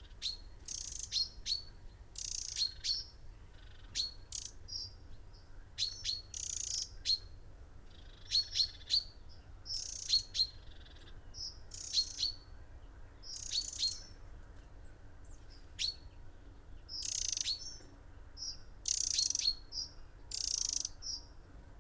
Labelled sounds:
Common Chaffinch (Fringilla coelebs)